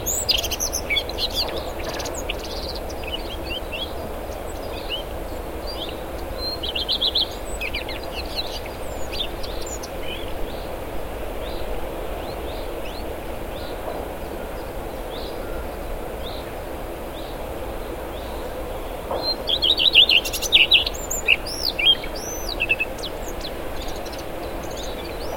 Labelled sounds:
Common Redstart (Phoenicurus phoenicurus)
- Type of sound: song